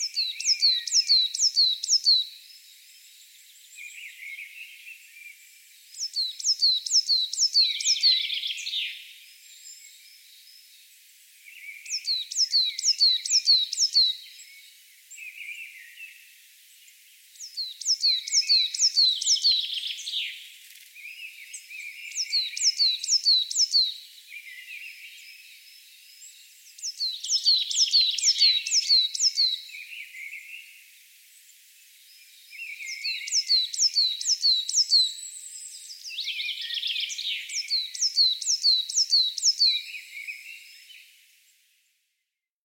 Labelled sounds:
Coal Tit (Periparus ater)
- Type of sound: song